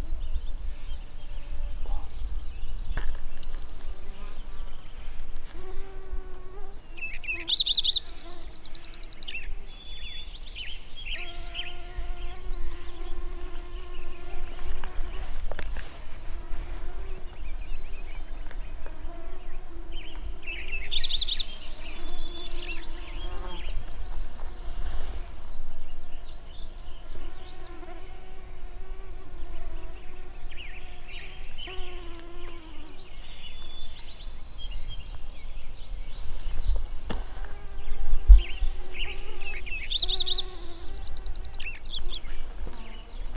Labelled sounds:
Lincoln's Sparrow (Melospiza lincolnii)
- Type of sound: song